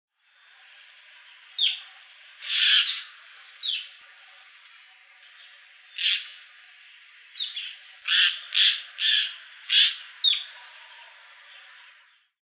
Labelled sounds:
Roseate Tern (Sterna dougallii)
- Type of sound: flight call
- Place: Marathon, Monroe, Florida, United States
- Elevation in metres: 0
- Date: 2013-07-04 09:22
- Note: small flock flying above building where I presume they nest, part of recording XC145851